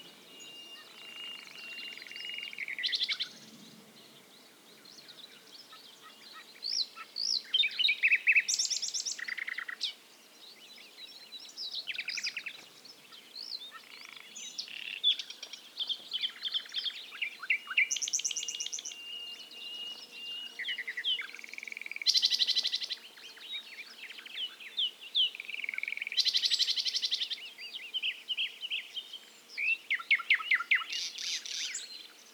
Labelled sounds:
Common Nightingale (Luscinia megarhynchos)
- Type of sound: song